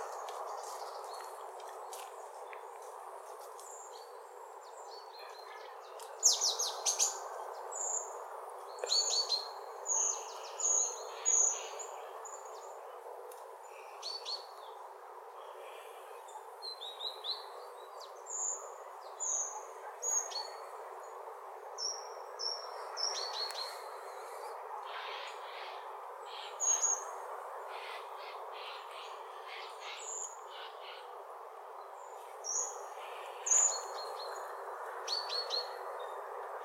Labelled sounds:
Short-toed Treecreeper (Certhia brachydactyla)
- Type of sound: call